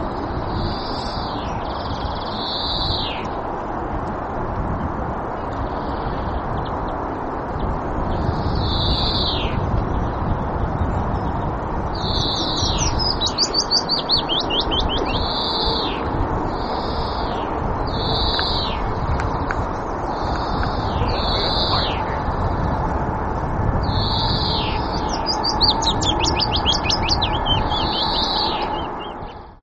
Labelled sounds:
Willow Warbler (Phylloscopus trochilus)
- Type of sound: song